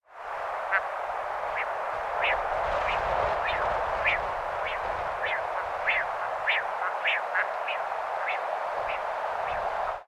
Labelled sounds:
Crested Duck (Lophonetta specularioides)
- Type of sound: call
- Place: Llanganuco lake area, Ancash, Peru
- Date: 2008-07-25 11:00
- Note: ID certainty 100%. (Archiv. tape 532 side A track 87 seq. A)